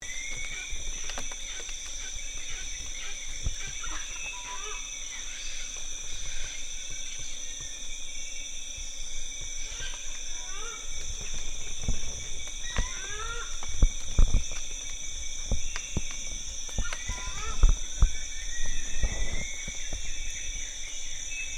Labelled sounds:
Black-casqued Hornbill (Ceratogymna atrata)
- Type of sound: Wing whirr, call
- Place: Chimpanzee Camp, Korup National Park, Cameroon
- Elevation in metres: 160
- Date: 2015-03-12 07:00
- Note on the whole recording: Several Ceratogymna atrata flying above the canopy (between emergents?) calling frequently. Appeared to be an almost territorial dispute; birds were very vocal and chasing each other between the trees. Recorded in ridgetop primary forest near Big Boulder above Chimpanzee Camp